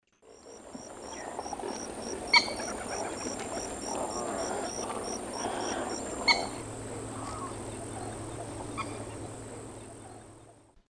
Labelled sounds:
Common Gallinule (Gallinula galeata)
- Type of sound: call
- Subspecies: pauxilla
- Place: Manabí: La Segua marsh (Chone lakes), Ecuador
- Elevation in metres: 20